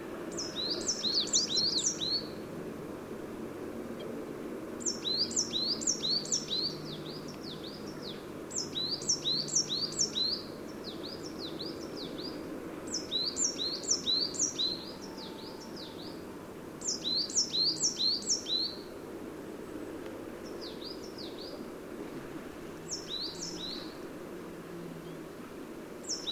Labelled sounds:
Coal Tit (Periparus ater)
- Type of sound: song